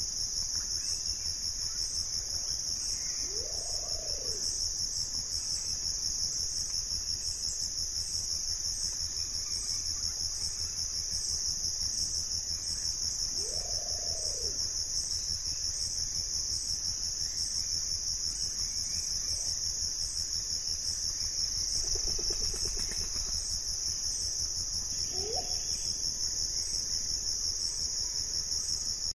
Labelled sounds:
Green Imperial Pigeon (Ducula aenea)
- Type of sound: call